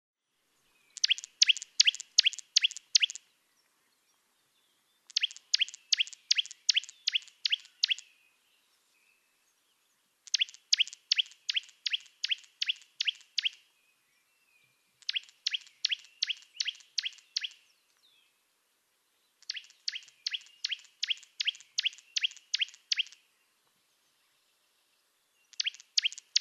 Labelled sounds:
Green-backed Camaroptera (Camaroptera brachyura)
- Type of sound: song
- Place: Xumeni Forest, Kwazulu-Natal, South Africa
- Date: 2014-10-30 10:00